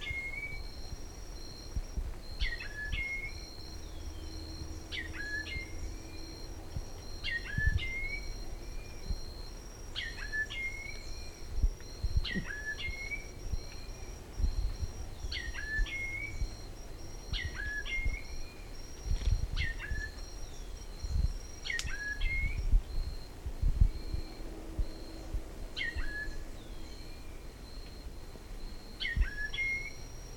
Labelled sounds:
Sooty-headed Wren (Pheugopedius spadix)